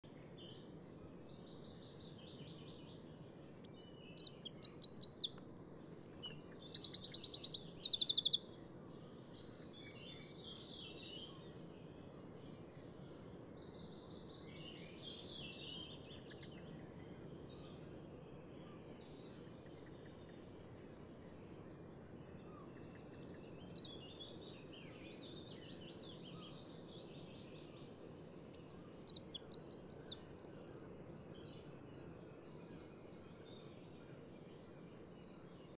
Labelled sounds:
Eurasian Wren (Troglodytes troglodytes)
- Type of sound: song
- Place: Bos bij Lange Paal, Netherlands
- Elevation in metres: 0
- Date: 2012-04-30 7:49